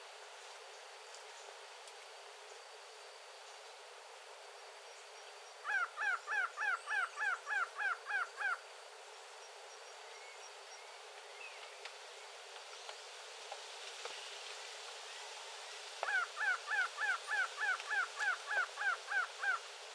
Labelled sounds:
Variable Antshrike (Thamnophilus caerulescens)
- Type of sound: song